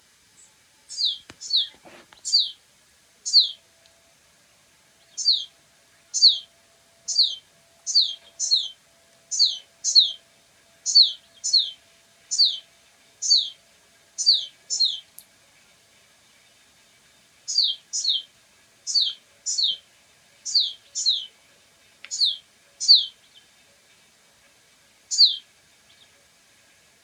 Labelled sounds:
Collared Sunbird (Hedydipna collaris)
- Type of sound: call
- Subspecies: zambesiana
- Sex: male
- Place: San Sebastian, Vilankulo, Inhambane Province, Mozambique
- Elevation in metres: 0
- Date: 2021-05-21 06:05